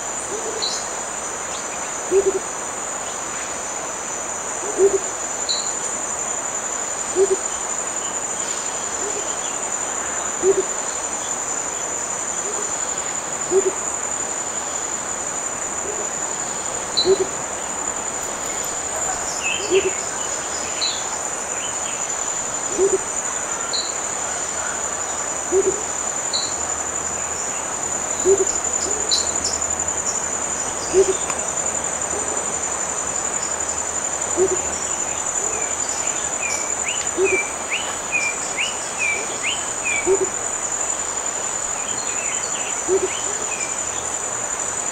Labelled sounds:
Rufous Motmot (Baryphthengus martii)
- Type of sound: song